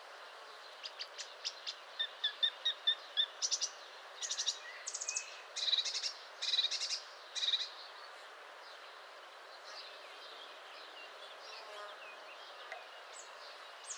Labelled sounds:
Marsh Warbler (Acrocephalus palustris)
- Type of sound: song